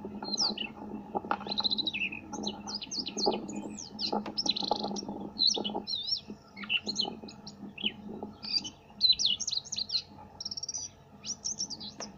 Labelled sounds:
Rufous-tailed Scrub Robin (Cercotrichas galactotes)
- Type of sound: song